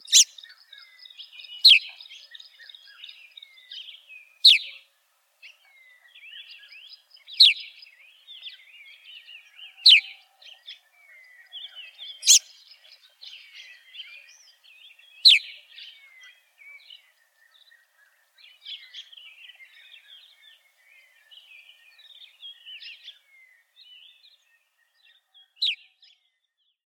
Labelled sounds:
Southern Grey-headed Sparrow (Passer diffusus)
- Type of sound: call
- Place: City of Matlosana (near Klerksdorp), Southern DC, North West, South Africa
- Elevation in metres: 1400
- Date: 2021-10-31 06:00